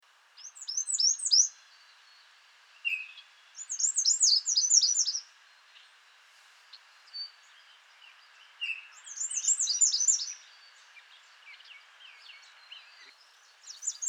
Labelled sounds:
American Redstart (Setophaga ruticilla)
- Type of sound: subsong
- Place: Tawas Point State Park (near East Tawas), Iosco County, Michigan, United States
- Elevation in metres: 180
- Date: 2023-05-17 18:29